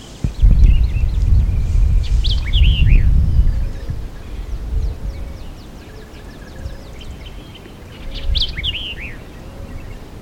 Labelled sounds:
White-eyed Vireo (Vireo griseus)
- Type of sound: song